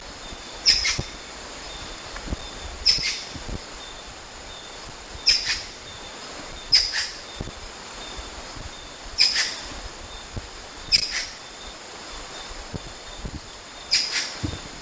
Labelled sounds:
Band-backed Wren (Campylorhynchus zonatus)
- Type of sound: call
- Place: Estación Biológica UCA. Jinotega, Nicaragua
- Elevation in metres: 1200
- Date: 2015-11-23 07:00